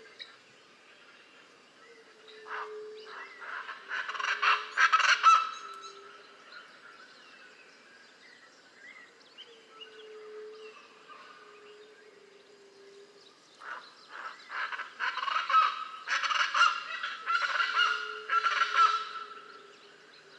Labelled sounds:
Rufous-bellied Chachalaca (Ortalis wagleri)